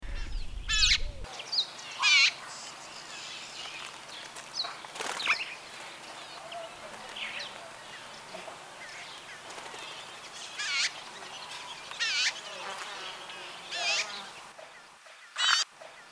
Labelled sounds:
Rufous-tailed Weaver (Histurgops ruficauda)
- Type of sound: flight call
- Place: Ndutu Safari Lodge, Ngorongoro, Arusha Region, Tanzania
- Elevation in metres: 1600
- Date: 2017-11-03 07:35